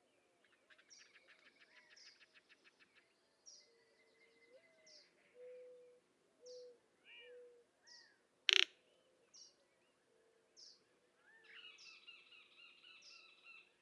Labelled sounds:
Greater Roadrunner (Geococcyx californianus)
- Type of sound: bill rattle